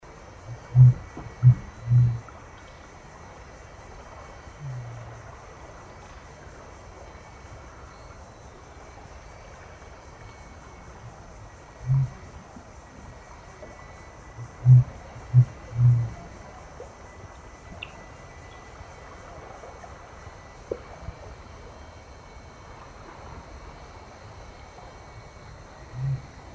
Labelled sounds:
Blue-billed Curassow (Crax alberti)
- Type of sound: song
- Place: RNA El Paujil, Colombia
- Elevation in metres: 200
- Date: 2014-03-02